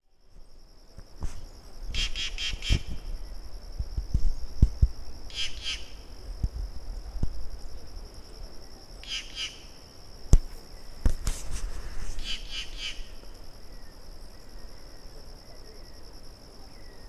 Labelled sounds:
Inca Jay (Cyanocorax yncas)
- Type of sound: song
- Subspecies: longirostris
- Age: adult
- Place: Reserva Numbala, Palanda, Zamora Chinchipe, Ecuador
- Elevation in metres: 2900
- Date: 2021-05-30 07:00